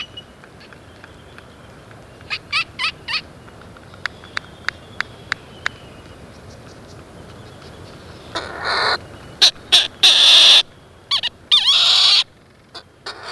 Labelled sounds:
Bonin Petrel (Pterodroma hypoleuca)